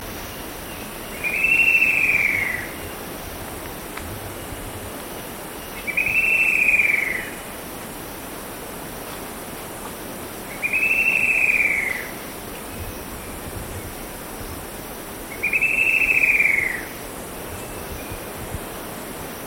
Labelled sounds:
Yellow-billed Kingfisher (Syma torotoro)
- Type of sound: song
- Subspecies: torotoro
- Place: Tangguh, West Papua, Indonesia
- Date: 2002-04-04 11:40